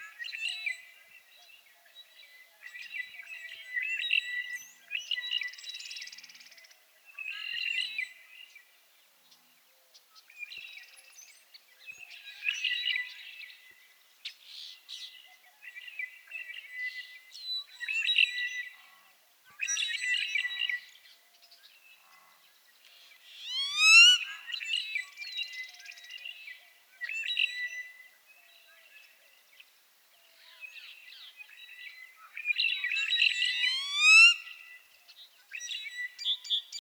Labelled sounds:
Great-tailed Grackle (Quiscalus mexicanus)
- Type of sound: song